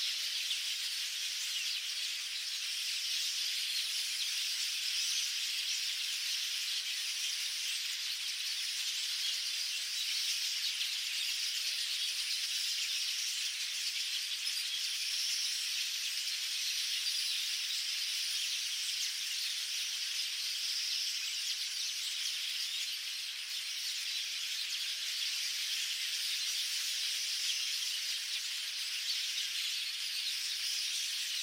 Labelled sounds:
Village Weaver (Ploceus cucullatus)
- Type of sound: call